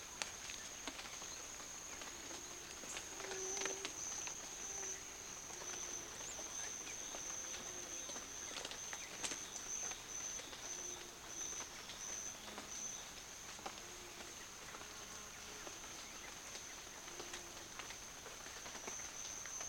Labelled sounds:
Salvin's Curassow (Mitu salvini)
- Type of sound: call